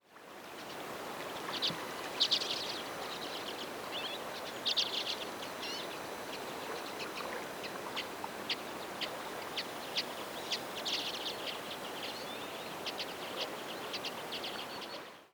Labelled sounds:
Common Redpoll (Acanthis flammea)
- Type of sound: flight call
- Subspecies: flammea
- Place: Kallaste, Tartu maakond, Estonia
- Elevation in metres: 40
- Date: 2023-11-05 09:00